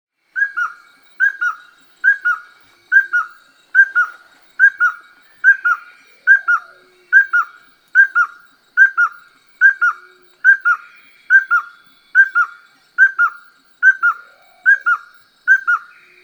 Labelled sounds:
Chestnut-headed Crake (Rufirallus castaneiceps)
- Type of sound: song
- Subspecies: coccineipes
- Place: Wildsumaco, 5km NW Guagua Sumaco, Napo, Ecuador
- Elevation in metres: 1450
- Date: 2011-01-31 7:40
- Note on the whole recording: Response to playback, bird was 2m away